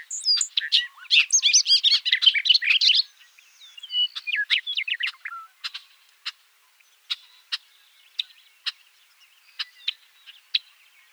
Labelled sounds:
Bobolink (Dolichonyx oryzivorus)
- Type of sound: song